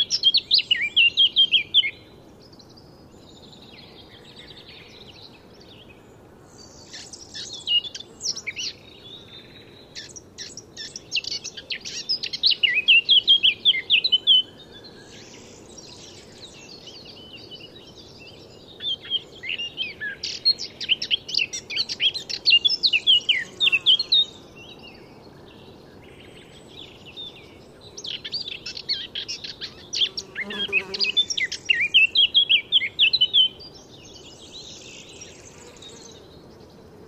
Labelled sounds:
Eurasian Blackcap (Sylvia atricapilla)
- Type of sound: song